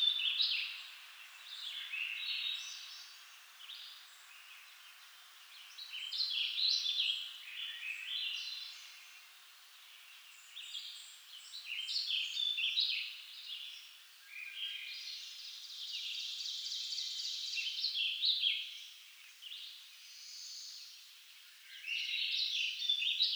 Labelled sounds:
Warbling Vireo (Vireo gilvus)
- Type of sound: song